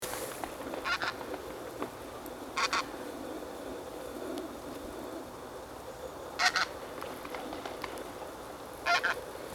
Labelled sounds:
Tundra Bean Goose (Anser serrirostris)
- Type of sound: flight call
- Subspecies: rossicus
- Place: Gmina Orońsko (near Orońsko), Szydłowiec County, Masovian Voivodeship, Poland
- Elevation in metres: 170
- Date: 2014-10-26 12:30